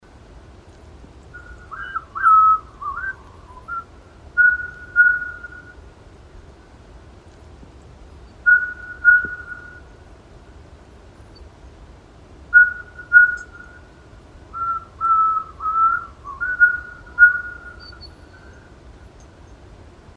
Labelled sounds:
Oriental Bay Owl (Phodilus badius)
- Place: Bali, Zhemgang District, Bhutan
- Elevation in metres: 1600
- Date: 2021-03-23 23:55